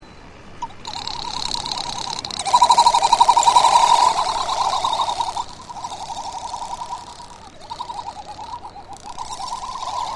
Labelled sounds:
Great Frigatebird (Fregata minor)
- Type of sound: song
- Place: Isla Genovesa (landing beach), Galapagos, Ecuador
- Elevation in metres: 3
- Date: 2011-04-05 16:53
- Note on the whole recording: Spectacular gular displays, with males perched on shoreline scrub with red throat sac inflated and bobbing their heads on it, making these whinny vocalizations when a curious female flies directly overhead searching for a potential mate